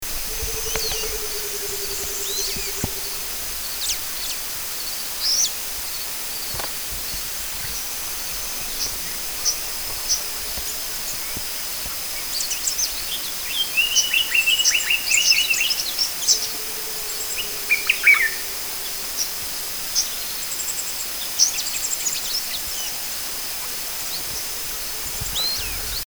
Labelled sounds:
Black Saw-wing (Psalidoprocne pristoptera)
- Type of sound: call
- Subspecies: orientalis
- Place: Dzalamyama - s of lodge nr dambo, Central Region, Malawi
- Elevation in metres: 1200
- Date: 2015-12-14 06:49